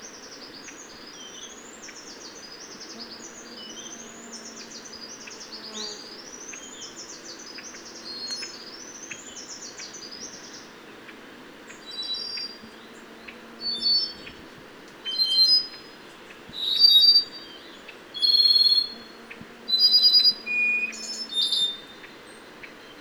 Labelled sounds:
Andean Solitaire (Myadestes ralloides)
- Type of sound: call